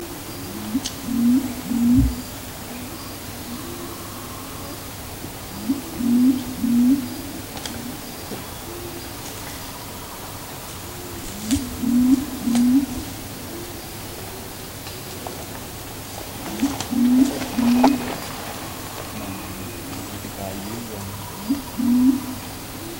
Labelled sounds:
Dark-backed Imperial Pigeon (Ducula lacernulata)
- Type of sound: song
- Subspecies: williami
- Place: Licin, Banyuwangi, Jawa Timur, Indonesia
- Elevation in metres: 1400
- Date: 1990-06-29 06:45